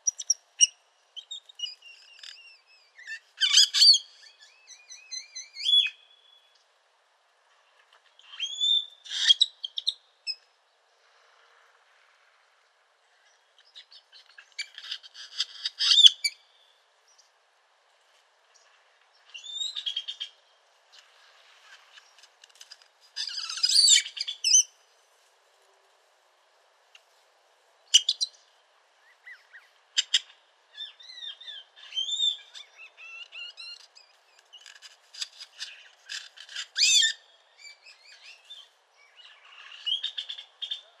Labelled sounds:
Great-tailed Grackle (Quiscalus mexicanus)